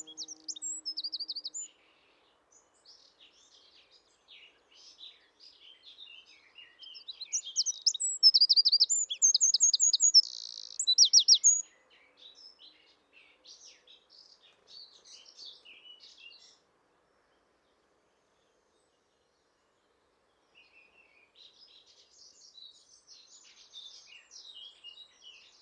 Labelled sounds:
Song Thrush (Turdus philomelos)